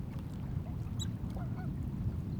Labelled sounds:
Long-billed Dowitcher (Limnodromus scolopaceus)
- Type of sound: call
- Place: South Kingstown, Washington County, Rhode Island, United States
- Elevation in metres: 0
- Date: 2015-10-06 08:45